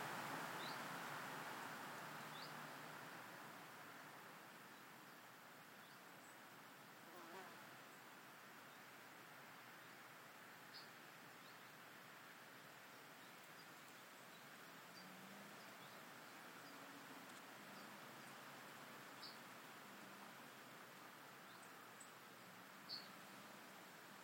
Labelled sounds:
Yellowhammer (Emberiza citrinella)